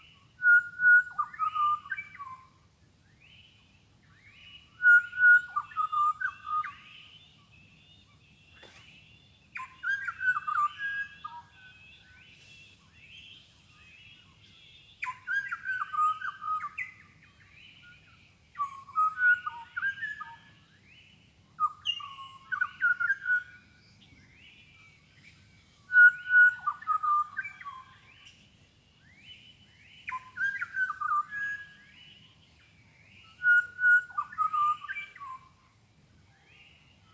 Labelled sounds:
Pied Butcherbird (Cracticus nigrogularis)
- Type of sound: dawn song